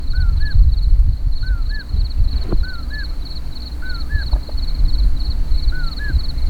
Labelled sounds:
Common Poorwill (Phalaenoptilus nuttallii)
- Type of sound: call
- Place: Angeles Crest Highway mile 40.4, San Gabriel Mountains, Los Angeles County, California, United States
- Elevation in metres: 1400
- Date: 2012-06-01
- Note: Calling spontaneously. Seen with a spotlight and binoculars in an area that burned extensively in 2009